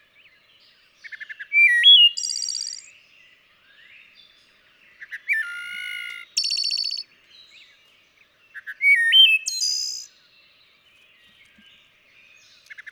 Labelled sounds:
Wood Thrush (Hylocichla mustelina)
- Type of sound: dawn song